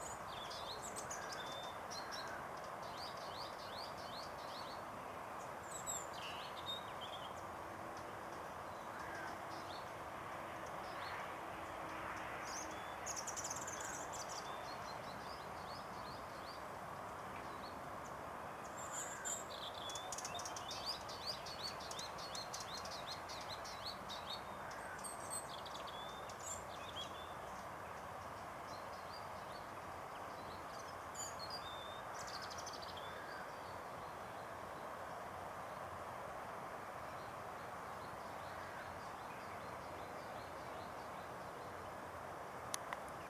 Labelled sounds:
European Robin (Erithacus rubecula)
- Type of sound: call